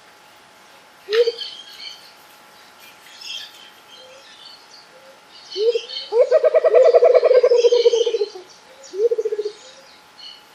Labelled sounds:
Amazonian Motmot (Momotus momota)
- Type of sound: song
- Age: adult
- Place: Reserva do Setor Sítio de Recreio Caraíbas-Goiânia, Goiás, Brazil
- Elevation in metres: 750
- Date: 2021-12-26 7:33